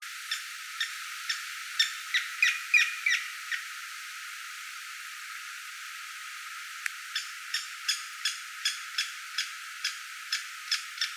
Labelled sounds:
Grey-headed Woodpecker (Picus canus)
- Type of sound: begging call, call
- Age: juvenile
- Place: Cheboksary, gorod Cheboksary, Республика Чувашская - Чувашия, Russian Federation
- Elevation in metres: 190
- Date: 2014-07-18 13:30